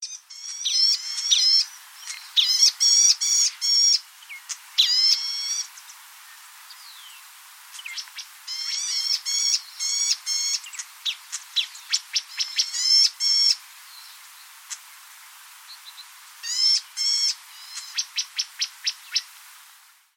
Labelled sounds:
Lazy Cisticola (Cisticola aberrans)
- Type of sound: call
- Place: Bathurst, Eastern Cape, South Africa
- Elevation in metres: 240
- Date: 2016-06-25 10:00